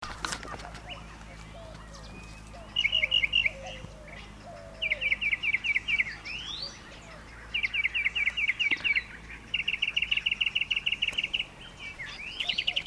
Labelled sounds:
Tropical Mockingbird (Mimus gilvus)
- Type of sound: song
- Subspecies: gracilis
- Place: Laguna Villa Royal, Caserío La Paz, Honduras
- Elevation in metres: 1000
- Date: 2018-04-22 08:00